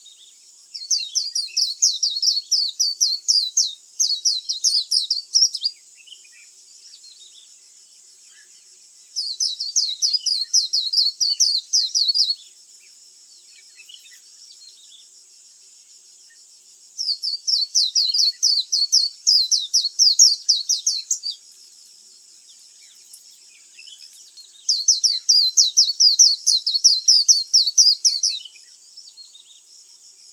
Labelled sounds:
Swinhoe's White-eye (Zosterops simplex)
- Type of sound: song